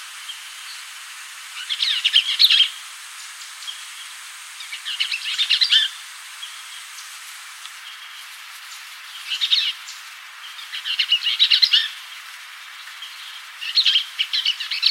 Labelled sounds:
Bell's Vireo (Vireo bellii)
- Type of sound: song